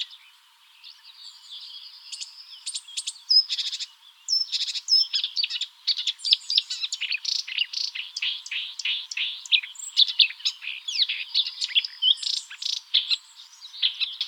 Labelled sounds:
Marsh Warbler (Acrocephalus palustris)
- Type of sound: song